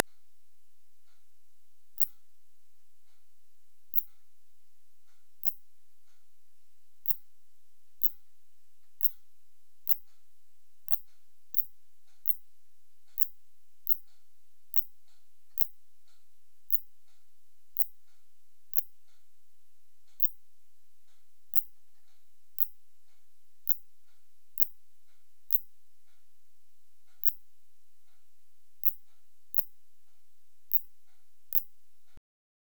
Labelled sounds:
Mediterranean Katydid (Phaneroptera nana)
- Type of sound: ? calling song
- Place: Baden-Württemberg, Heidelberg, 28 vii 2018, coll. Martina Heller, location:, Germany
- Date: 2018-08-01 02:24